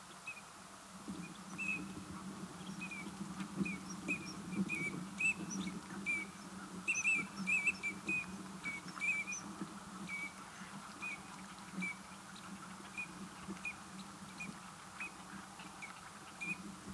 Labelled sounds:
Eurasian Teal (Anas crecca)
- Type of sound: call
- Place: Suedsee, Laupheim, Biberach, Tübingen, Baden-Württemberg, Germany
- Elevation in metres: 500
- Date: 2023-12-18 15:06